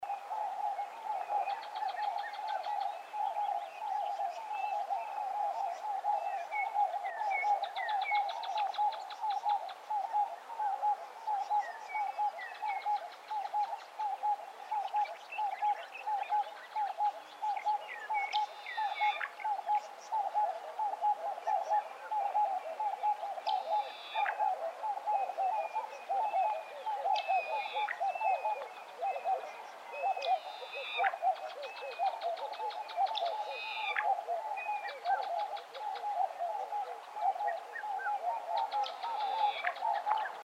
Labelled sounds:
Vinaceous Dove (Streptopelia vinacea)
- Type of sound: song
- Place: Bugungu Airstrip, Murchinson Falls National Park, Uganda
- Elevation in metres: 750
- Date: 2015-03-12 08:13